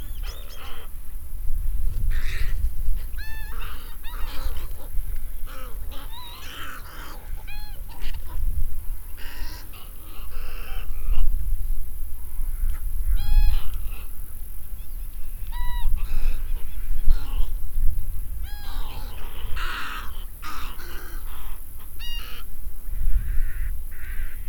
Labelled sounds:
Snowy Egret (Egretta thula)
- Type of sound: call